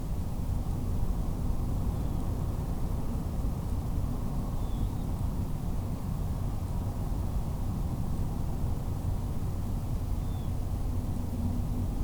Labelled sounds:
Dunlin (Calidris alpina)
- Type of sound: nocturnal flight call
- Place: Great Britain (near Rosemarkie), Highland Council, Scotland, United Kingdom
- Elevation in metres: 180
- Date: 2021-05-14 23:38